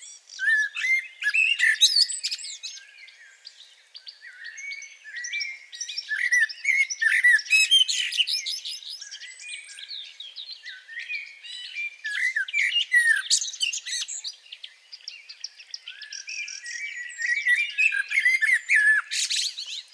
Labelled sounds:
Common Blackbird (Turdus merula)
- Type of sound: song